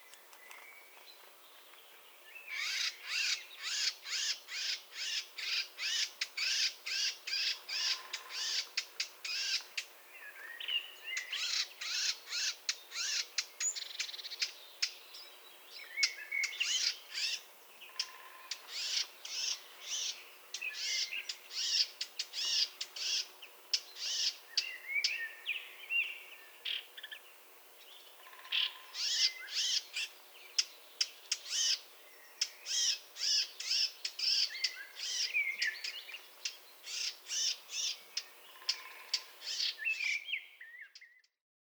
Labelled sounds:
Eurasian Blackcap (Sylvia atricapilla)
- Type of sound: alarm call